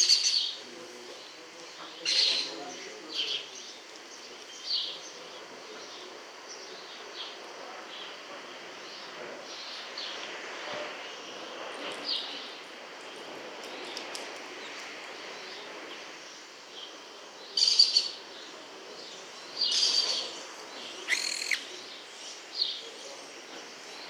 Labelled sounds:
Lesser Kestrel (Falco naumanni)